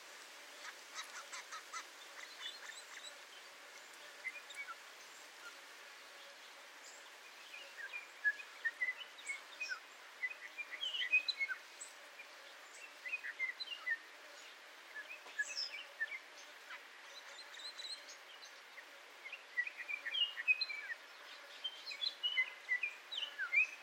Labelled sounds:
Scott's Oriole (Icterus parisorum)
- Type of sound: subsong